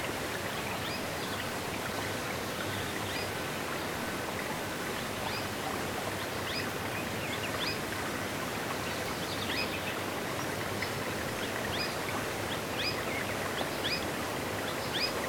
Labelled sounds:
White-winged Brushfinch (Atlapetes leucopterus)
- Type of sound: song